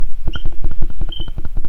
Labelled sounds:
Hangnest Tody-Tyrant (Hemitriccus nidipendulus)
- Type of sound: call
- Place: Resende, Rio de Janeiro, Brazil
- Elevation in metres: 800
- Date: 2021-09-23 10:29